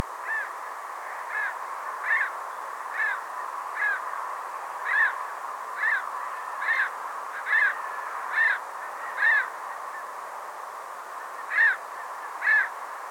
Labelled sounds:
Black-headed Gull (Chroicocephalus ridibundus)
- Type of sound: flight call
- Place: Maarn, Utrechtse Heuvelrug, Utrecht, Netherlands
- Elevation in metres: 10
- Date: 2018-03-27 01:00